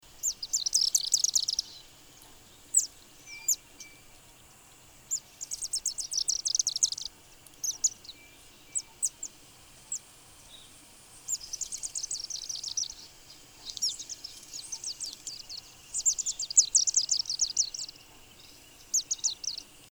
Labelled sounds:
Costa Rican Swift (Chaetura fumosa)
- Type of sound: call
- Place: Tarcoles River mouth, Costa Rica
- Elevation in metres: 0
- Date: 2011-02-19 16:10
- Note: calls from a few individuals that were part of a large flock flying low over the water